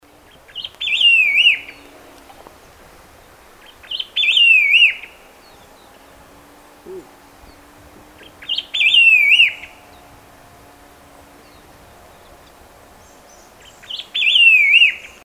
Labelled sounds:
Black-faced Laughingthrush (Trochalopteron affine)
- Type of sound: song
- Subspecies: bethelae
- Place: Bhutan Dochu La, Bhutan
- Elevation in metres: 3200
- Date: 2012-11-06 10:00